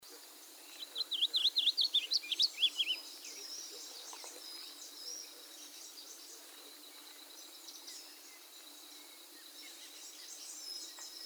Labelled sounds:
Southern Yellowthroat (Geothlypis velata)
- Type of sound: song
- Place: Caetes, Espirito Santo, Brazil
- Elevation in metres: 1150
- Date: 2006-10-27 17:40
- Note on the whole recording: Natural song from male at edge of cultivated fields